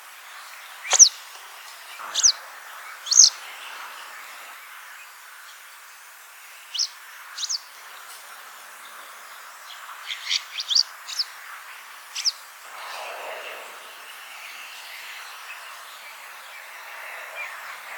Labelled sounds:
Western Yellow Wagtail (Motacilla flava)
- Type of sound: flight call
- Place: Hyères, Var, Provence-Alpes-Côte d'Azur, France
- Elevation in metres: 0
- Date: 2017-04-26 18:30
- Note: The local intermediate morph between cincereocapilla and iberiae